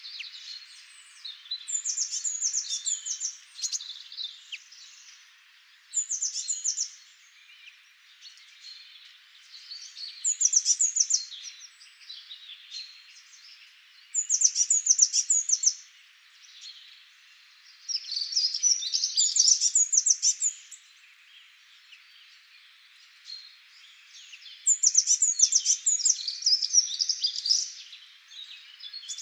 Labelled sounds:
Eurasian Blue Tit (Cyanistes caeruleus)
- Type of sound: call
- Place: Plélan-le-Grand, Ille-et-Vilaine, Bretagne, France
- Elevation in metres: 140
- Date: 2020-01-22 08:26